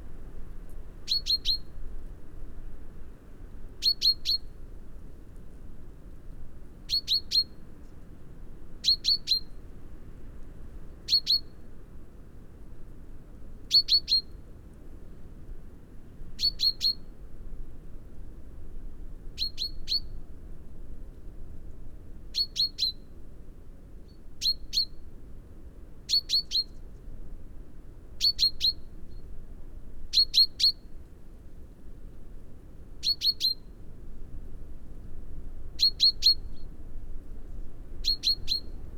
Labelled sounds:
Common Chaffinch (Fringilla coelebs)
- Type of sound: call